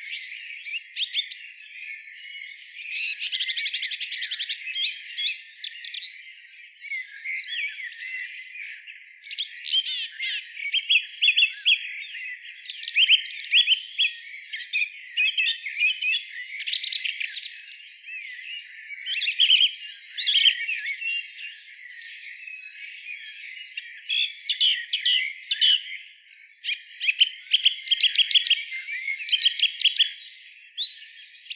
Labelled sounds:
Song Thrush (Turdus philomelos)
- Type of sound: song